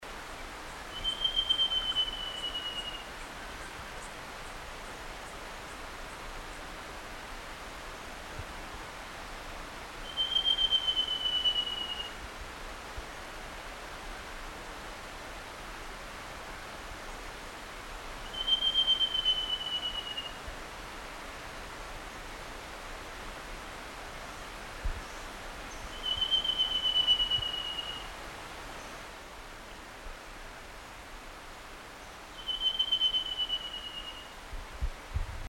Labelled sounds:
Slaty-crowned Antpitta (Grallaricula nana)
- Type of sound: song
- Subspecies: nana
- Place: Finca La Selva (Quebrada San Jose), sobre Toche, Cajamarca, Tolima, Colombia
- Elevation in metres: 2742
- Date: 1998-08-18 18:09